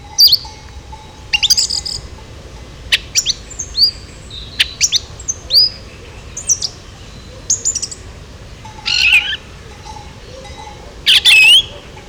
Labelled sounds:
Song Thrush (Turdus philomelos)
- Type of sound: song